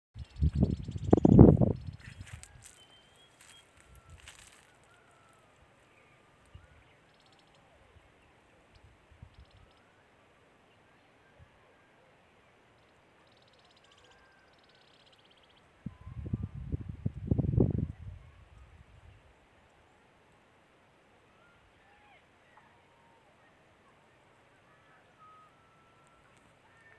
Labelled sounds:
African Firefinch (Lagonosticta rubricata)
- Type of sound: call
- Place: kwakilusu, oloitoktok, Kenya
- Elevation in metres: 1400
- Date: 2020-07-27
- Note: bird near the forest edge